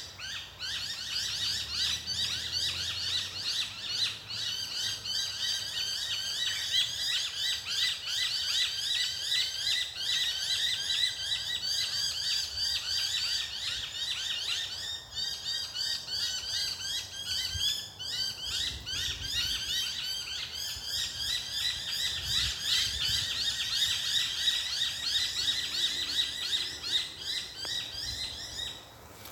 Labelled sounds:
Noisy Miner (Manorina melanocephala)
- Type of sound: call